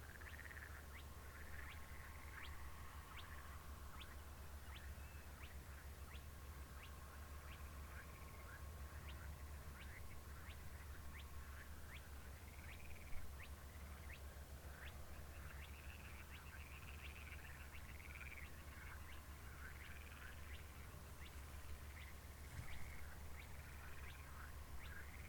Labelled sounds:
Spotted Crake (Porzana porzana)
- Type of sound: song